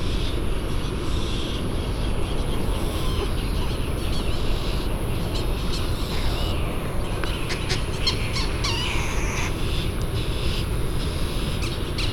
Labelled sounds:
Bonin Petrel (Pterodroma hypoleuca)